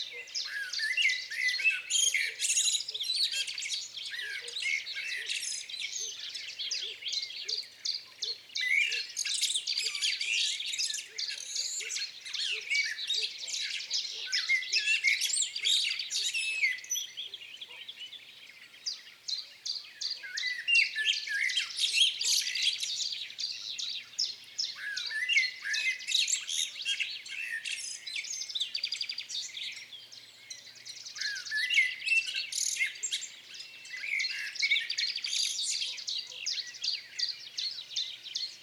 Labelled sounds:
Common Blackbird (Turdus merula)
- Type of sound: song